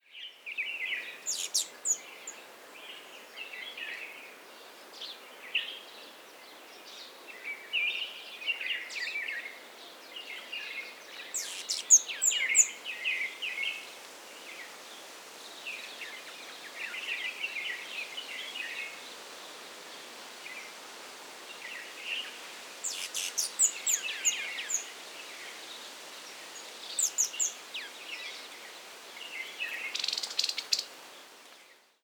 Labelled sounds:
Mauritius Fody (Foudia rubra)
- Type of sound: call
- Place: Black River Gorges National Park, Savanne District, Mauritius
- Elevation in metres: 700
- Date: 2017-10-03 11:50